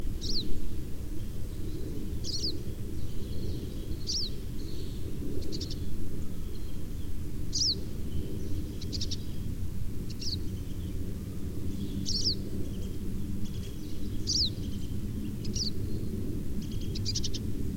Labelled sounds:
Pine Siskin (Spinus pinus)
- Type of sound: call
- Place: Mex DF entrance Desierto de los Leones, Mexico
- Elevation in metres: 2900
- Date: 2014-02-23 08:30